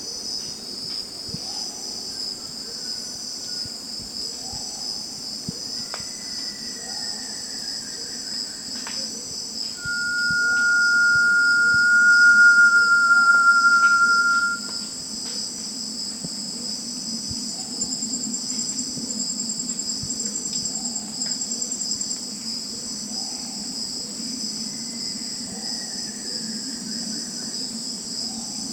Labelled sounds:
Brazilian Tinamou (Crypturellus strigulosus)
- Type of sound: song